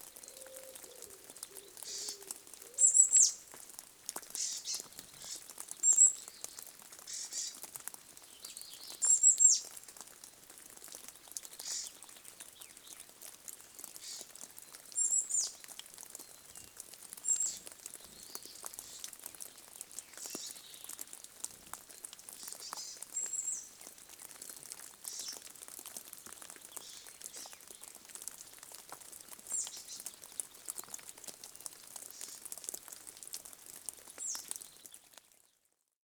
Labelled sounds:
Coal Tit (Periparus ater)
- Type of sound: call